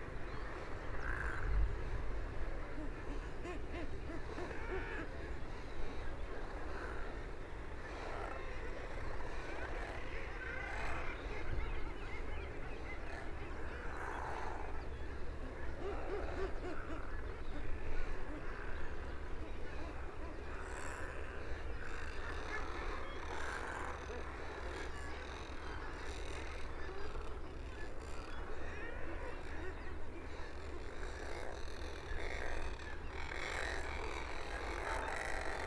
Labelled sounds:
Razorbill (Alca torda)
- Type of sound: call